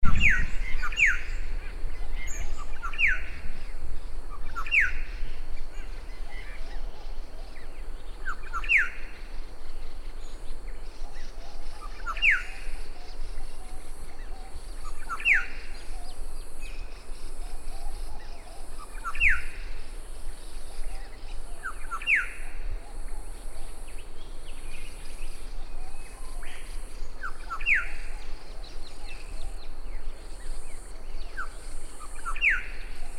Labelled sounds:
Australasian Figbird (Sphecotheres vieilloti)
- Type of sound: song
- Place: Wooroonooran, Cairns Regional, Queensland, Australia
- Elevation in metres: 360
- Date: 2010-10-12 08:30